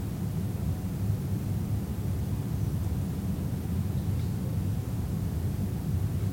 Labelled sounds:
Tree Pipit (Anthus trivialis)
- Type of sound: nocturnal flight call
- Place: Kalmthout, Antwerpen, Vlaanderen, Belgium
- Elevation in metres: 20
- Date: 2020-09-16 02:00